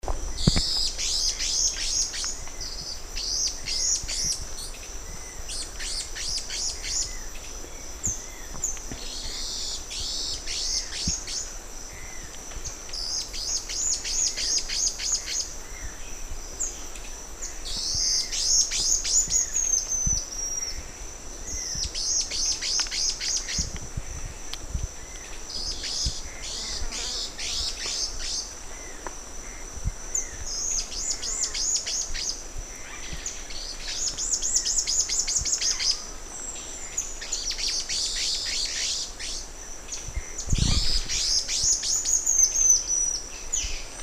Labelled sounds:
White-eyed Stipplethroat (Epinecrophylla leucophthalma)
- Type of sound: alarm call, call, song
- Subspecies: phaeonota
- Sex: female, male
- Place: Itaituba, Para, Brazil
- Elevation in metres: 70
- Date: 2012-12-11 05:30